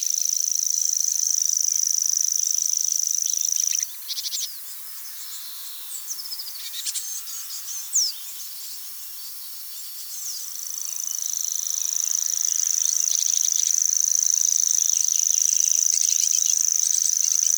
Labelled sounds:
Common Grasshopper Warbler (Locustella naevia)
- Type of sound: song